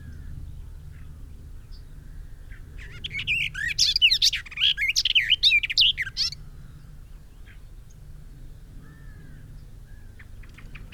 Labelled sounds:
Garden Warbler (Sylvia borin)
- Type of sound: song
- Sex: male
- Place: Ryedale District (near Weaverthorpe), North Yorkshire, England, United Kingdom
- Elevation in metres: 110
- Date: 2013-05-22 07:14